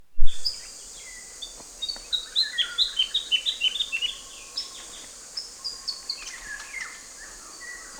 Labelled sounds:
Olive Sunbird (Cyanomitra olivacea)
- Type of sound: song
- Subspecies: granti
- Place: Unguja Ukuu (western part of Jozani NP_rarely visited_includes birds from just outside the forest), Tanzania
- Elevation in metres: 35
- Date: 2021-01-24 07:14